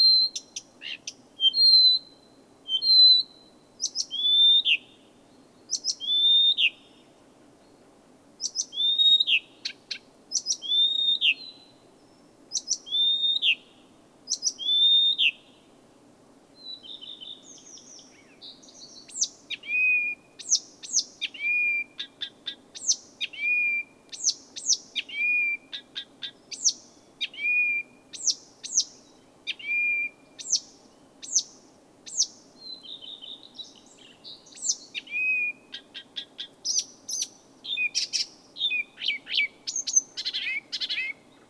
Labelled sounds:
Blyth's Reed Warbler (Acrocephalus dumetorum)